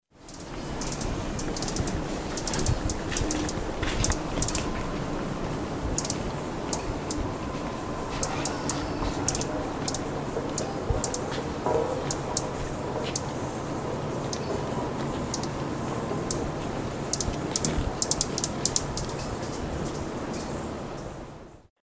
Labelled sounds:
Green-fronted Lancebill (Doryfera ludovicae)
- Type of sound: call, feeding calls
- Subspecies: ludovicae
- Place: Napo: upper Cordillera de los Huacamayos, Ecuador
- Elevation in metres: 2200